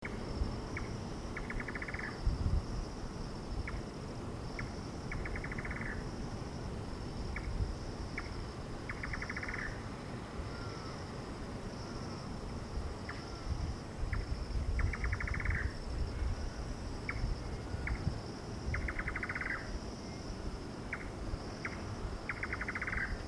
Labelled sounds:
Indian Nightjar (Caprimulgus asiaticus)
- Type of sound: call
- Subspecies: eidos
- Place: Yala National Park, Buttuwa, Southern Province., Sri Lanka
- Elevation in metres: 10
- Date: 2014-02-22 06:00